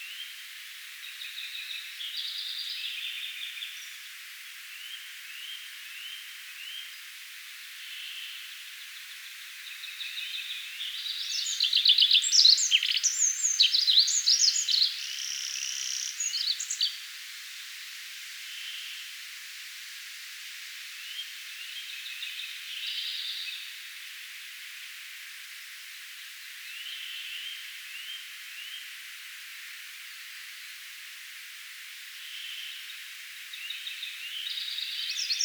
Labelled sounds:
Olive-backed Pipit (Anthus hodgsoni)
- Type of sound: song